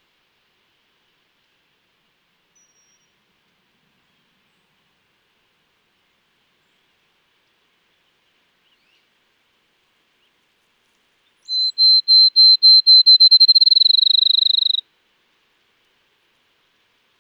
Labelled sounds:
Field Sparrow (Spizella pusilla)
- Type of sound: song